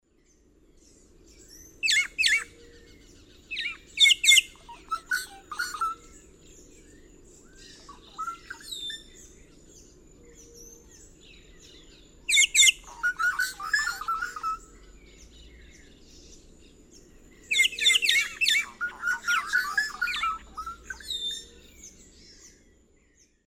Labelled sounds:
Yellow-rumped Cacique (Cacicus cela)
- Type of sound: call, song, display song, calls
- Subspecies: flavicrissus
- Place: Guayas: Cerro Blanco, Ecuador
- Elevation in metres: 50